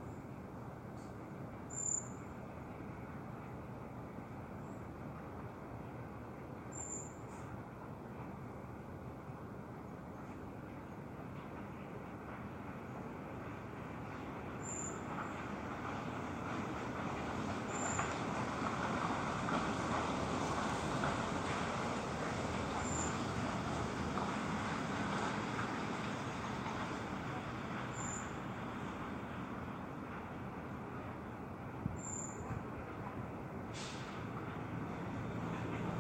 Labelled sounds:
Eurasian Treecreeper (Certhia familiaris)
- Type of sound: call